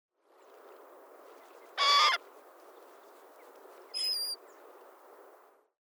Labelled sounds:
Ring-billed Gull (Larus delawarensis)
- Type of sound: call
- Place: Fiesta Island, San Diego, California, United States
- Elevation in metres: 0
- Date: 2012-11-25 07:15